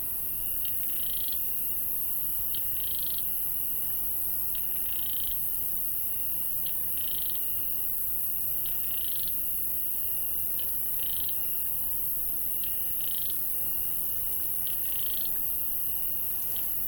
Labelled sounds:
Baillon's Crake (Zapornia pusilla)
- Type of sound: song
- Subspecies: intermedia
- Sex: male
- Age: adult
- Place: Békés, Békési, Békés County, Hungary
- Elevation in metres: 80
- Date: 2022-07-22 23:16
- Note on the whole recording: No modification. Flooded paddyfield at night